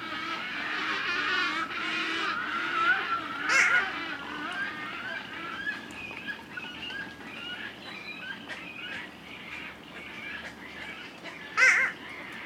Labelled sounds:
Fish Crow (Corvus ossifragus)
- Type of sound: call